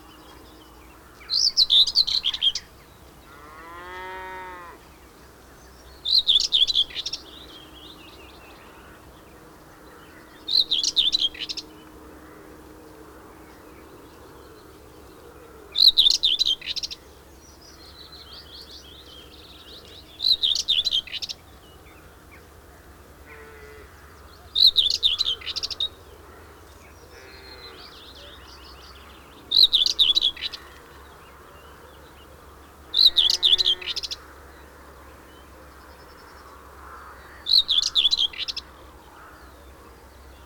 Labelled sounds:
Common Whitethroat (Curruca communis)
- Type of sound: song